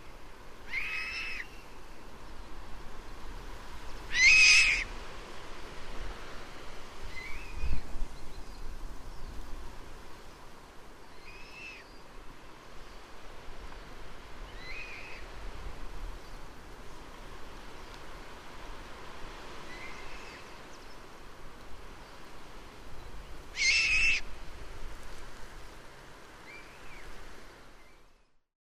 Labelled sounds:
Bonelli's Eagle (Aquila fasciata)
- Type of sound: song